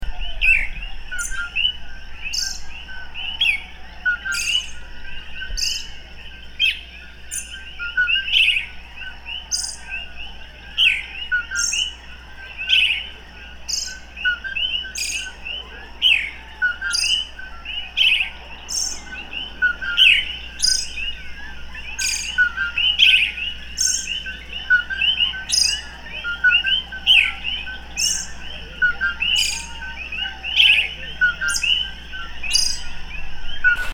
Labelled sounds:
Red-legged Thrush (Turdus plumbeus)
- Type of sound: song
- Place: Ceiba Country Inn, Ceiba, Saco, Puerto Rico
- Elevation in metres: 150
- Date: 2014-03-07 05:35
- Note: Shorter cut of dawn song given by bird in area behind the lodge. Same bird as in XC173450 and XC173452. Habitat is humid tropical forest surrounding sparse residential area in foothills